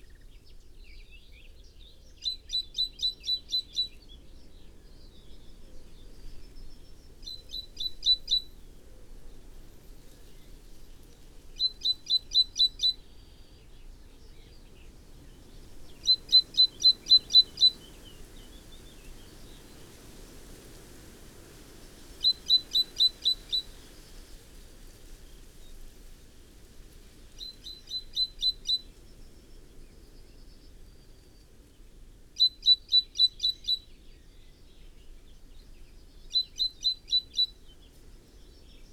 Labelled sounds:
Great Tit (Parus major)
- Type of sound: song